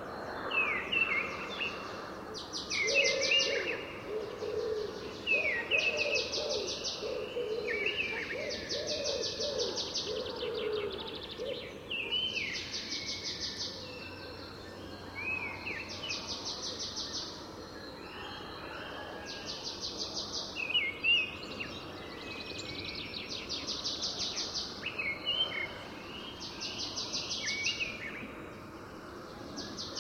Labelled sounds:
Mistle Thrush (Turdus viscivorus)
- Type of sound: song